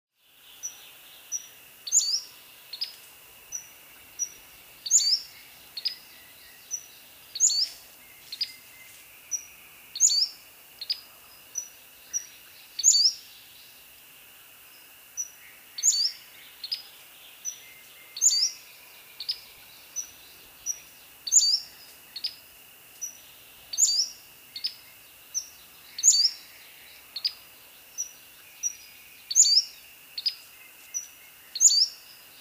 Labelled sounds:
Pacific-slope Flycatcher (Empidonax difficilis)
- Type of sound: dawn song
- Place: Monument Rd and nearby trails, Tijuana River Valley, San Diego, California, United States
- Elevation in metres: 10
- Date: 2019-06-27 05:14